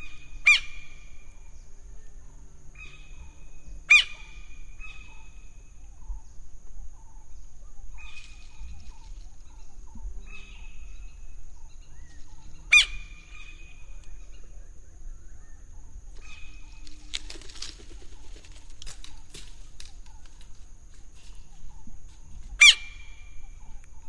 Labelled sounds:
White-bellied Woodpecker (Dryocopus javensis)
- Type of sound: call